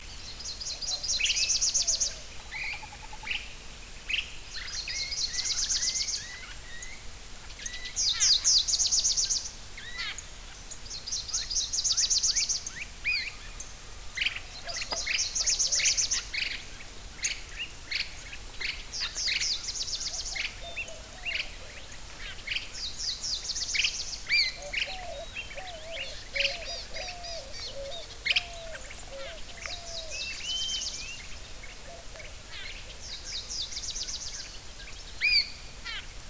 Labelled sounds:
Brown-crested Flycatcher (Myiarchus tyrannulus)
- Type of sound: call, excited calls
- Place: Teotitlan, Oaxaca 1500 -, Mexico
- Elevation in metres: 1600
- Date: 2001-03-12 07:30